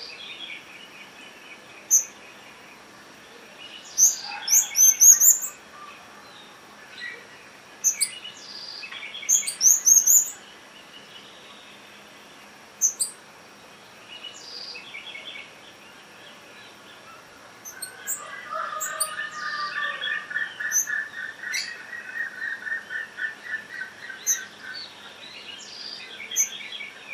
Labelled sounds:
Crowned Slaty Flycatcher (Griseotyrannus aurantioatrocristatus)
- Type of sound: song